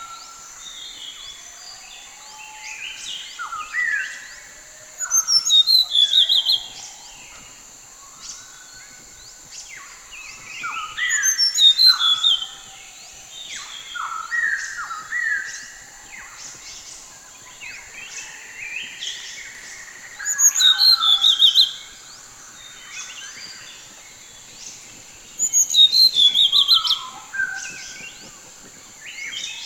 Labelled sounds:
Blue-throated Blue Flycatcher (Cyornis rubeculoides)